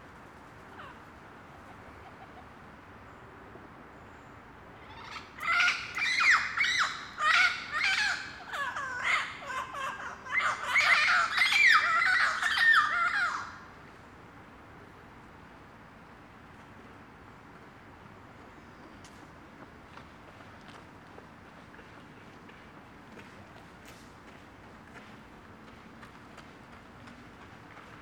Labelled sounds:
Yellow-headed Amazon (Amazona oratrix)
- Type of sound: call